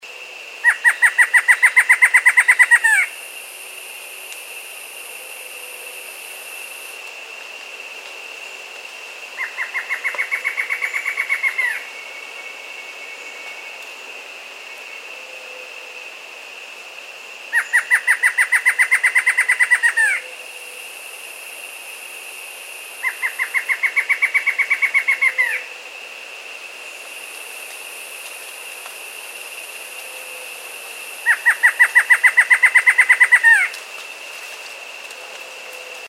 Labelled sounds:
Black-hooded Antshrike (Thamnophilus bridgesi)
- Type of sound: song
- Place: Carara NP, Puntarenas Prov., Costa Rica
- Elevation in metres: 10
- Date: 2005-03-21 11:00
- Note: From a pair, the male is the closer one